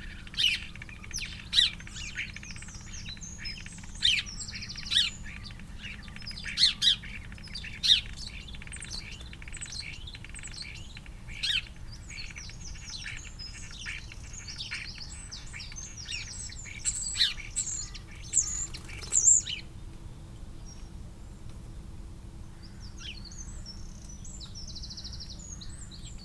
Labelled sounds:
Common Starling (Sturnus vulgaris)